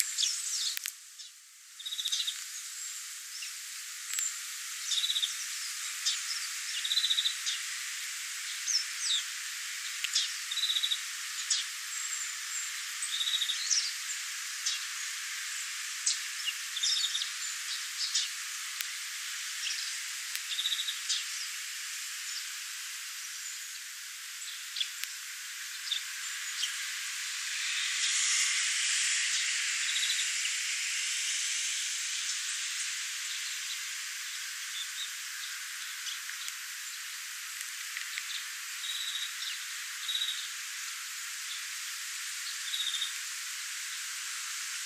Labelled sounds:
European Greenfinch (Chloris chloris)
- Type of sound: song
- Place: Lissma skola (near Huddinge), Huddinge, Stockholms län, Sweden
- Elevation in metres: 40
- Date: 2016-09-11 16:00
- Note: Habitat: Tight bushes with red berries Modified: High-pass-filter, Normalised